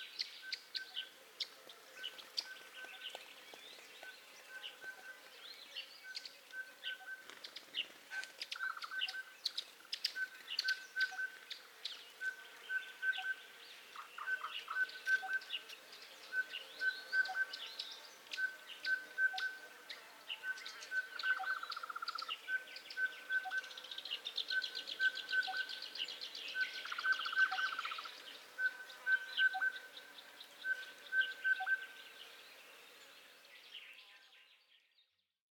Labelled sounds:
Crested Bellbird (Oreoica gutturalis)
- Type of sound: song